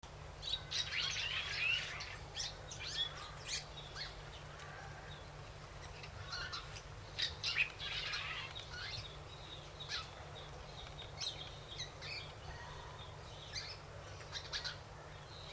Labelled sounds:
Red-rumped Swallow (Cecropis daurica)
- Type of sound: call, flight call, song
- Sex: female, male
- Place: Santa María de Trassierra, Córdoba, Andalucía, Spain
- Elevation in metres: 400
- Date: 2017-08-20